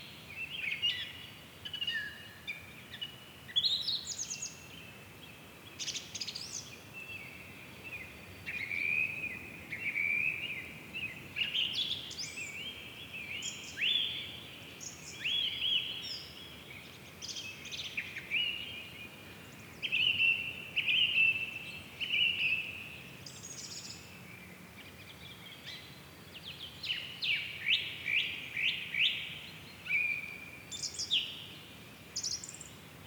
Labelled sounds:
Song Thrush (Turdus philomelos)
- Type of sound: song